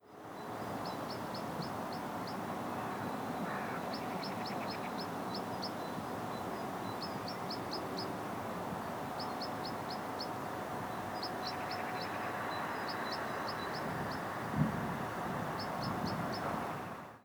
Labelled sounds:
Common Blackbird (Turdus merula)
- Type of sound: call
- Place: Monument A Georges Brugmann (near Jette), Bruxelles, Belgium
- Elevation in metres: 40
- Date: 2020-03-20 05:59